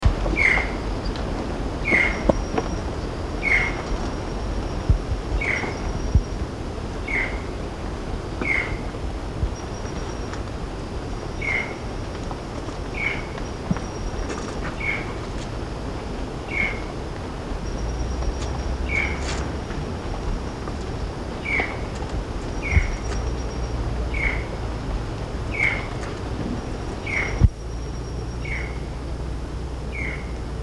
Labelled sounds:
Hombron's Kingfisher (Actenoides hombroni)
- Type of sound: song
- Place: Mindanao: Bislig; PICOP, Philippines
- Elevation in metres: 150
- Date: 1999-03-07 07:00